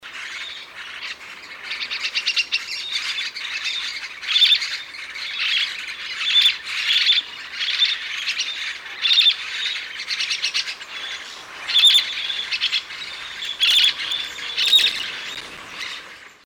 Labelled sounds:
Brown-backed Parrotlet (Touit melanonotus)
- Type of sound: call
- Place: Ubatuba, SP. Praia Vermelha do Sul, Brazil
- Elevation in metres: 5
- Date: 2009-02-24 10:55
- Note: Same flock